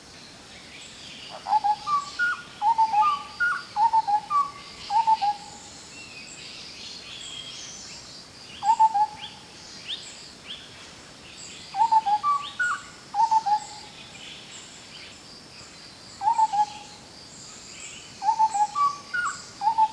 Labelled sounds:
Indian Scimitar Babbler (Pomatorhinus horsfieldii)
- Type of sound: duet, song
- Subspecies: travancoreensis
- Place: Kumily, Idukki, Kerala, India
- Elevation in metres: 900
- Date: 1998-12-18 07:45